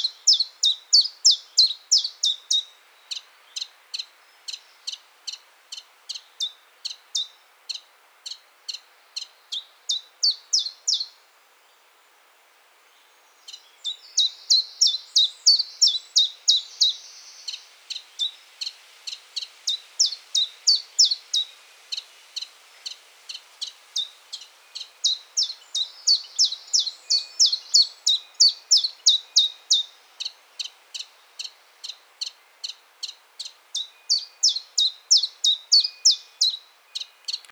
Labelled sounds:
Common Chiffchaff (Phylloscopus collybita)